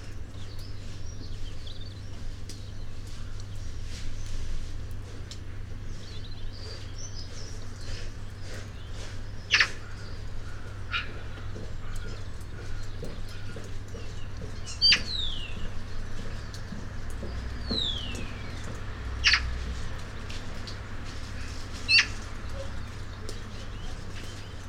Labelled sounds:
Eurasian Magpie (Pica pica)
- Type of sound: call